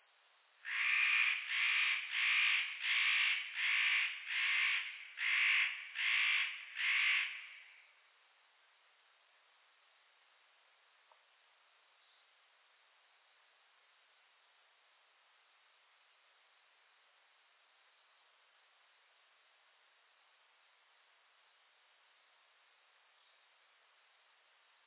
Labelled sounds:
Spotted Nutcracker (Nucifraga caryocatactes)
- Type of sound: call
- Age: adult
- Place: Stolowe Mts. NP, Gmina Szczytna (near Szczytna), Powiat kłodzki, Województwo dolnośląskie, Poland
- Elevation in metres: 700
- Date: 2020-03-04 07:30
- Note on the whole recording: young spruce forest , density fragment